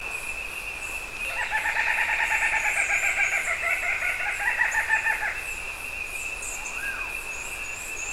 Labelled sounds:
Golden-headed Quetzal (Pharomachrus auriceps)
- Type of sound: call
- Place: El Morro road, Merida, Venezuela
- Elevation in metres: 2000
- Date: 2000-07-29 09:00
- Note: ID certainty 100%. (Archiv. tape 113 side B track 53 seq. A)